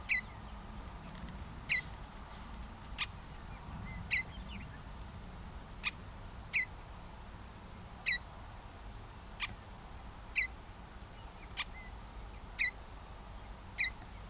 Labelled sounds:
Bullock's Oriole (Icterus bullockii)
- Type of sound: call
- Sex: female
- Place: Fort Collins, Larimer County, Colorado, United States
- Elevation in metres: 1600
- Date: 2015-07-09 08:00
- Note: Adult female perched near nest, carrying food, giving two different one-note call types. Habitat is open short-grass prairie with a lone small deciduous tree nearby and roadside vegetation. Recording amplified 4x